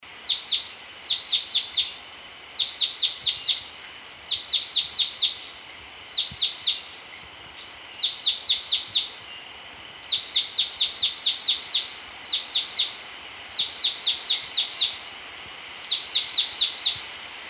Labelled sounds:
Dot-winged Antwren (Microrhopias quixensis)
- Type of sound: call
- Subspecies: microstictus
- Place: Sede, Parque Nacional do Viruá, Caracaraí, Roraima, Brazil
- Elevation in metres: 80
- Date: 2011-01-22 11:30